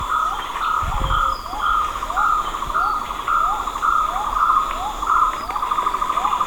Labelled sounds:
Little Cuckoo-Dove (Macropygia ruficeps)
- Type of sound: song
- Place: Bedugul, Bali, Indonesia
- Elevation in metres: 1100
- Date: 1997-08-04
- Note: Barbets in foreground